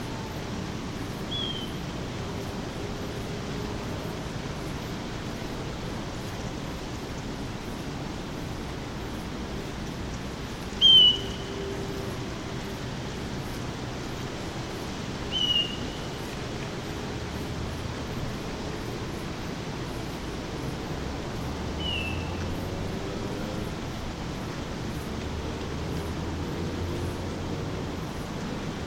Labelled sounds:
European Golden Plover (Pluvialis apricaria)
- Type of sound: nocturnal flight call
- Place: Mouroux, Seine-et-Marne, Île-de-France, France
- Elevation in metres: 140
- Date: 2022-08-31 05:00